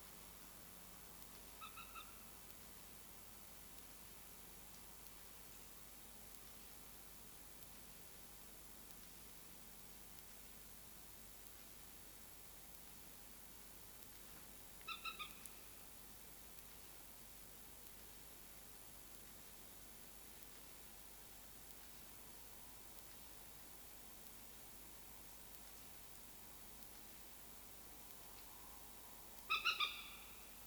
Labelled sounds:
Common Moorhen (Gallinula chloropus)
- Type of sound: call, flight call, nocturnal
- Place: Hov, Uppsala, Uppsala län, Sweden
- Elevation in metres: 30
- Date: 2016-05-01 22:30